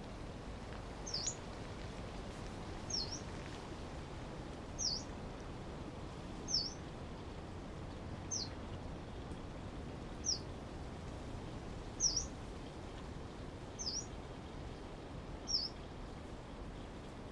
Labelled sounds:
Yellow-browed Warbler (Phylloscopus inornatus)
- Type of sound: call